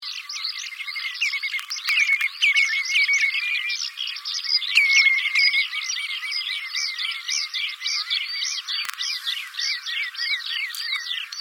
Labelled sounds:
Common Redshank (Tringa totanus)
- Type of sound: song
- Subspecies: eurhina
- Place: Small North Lake, Hainan Zangzuzizhizhou, Qinghai Sheng, China
- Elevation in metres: 3200
- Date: 2015-05-17 07:00